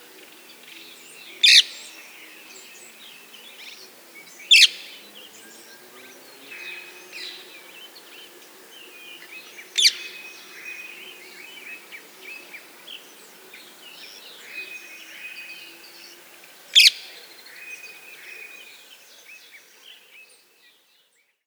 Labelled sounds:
Rose-ringed Parakeet (Psittacula krameri)
- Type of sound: call